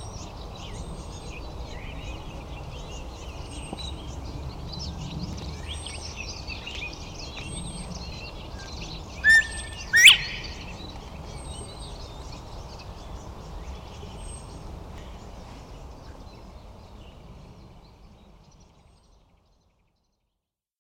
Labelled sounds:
Northern Bobwhite (Colinus virginianus)
- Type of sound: song